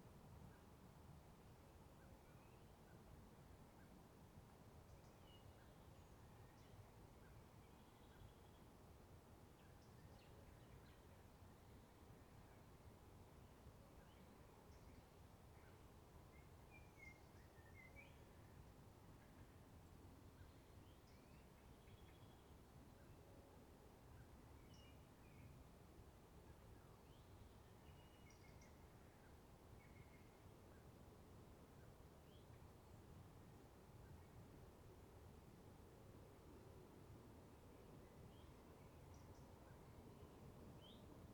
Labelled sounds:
Common Chiffchaff (Phylloscopus collybita)